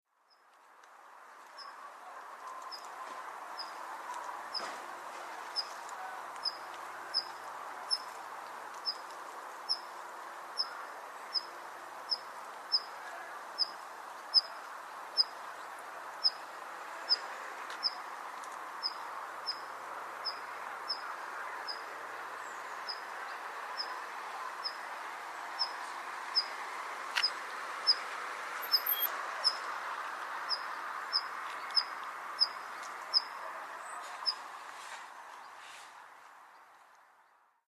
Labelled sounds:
Black Redstart (Phoenicurus ochruros)
- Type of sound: flight call
- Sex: female
- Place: São Vicente, Braga, Portugal
- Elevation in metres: 190
- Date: 2020-01-10 11:13
- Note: Town noise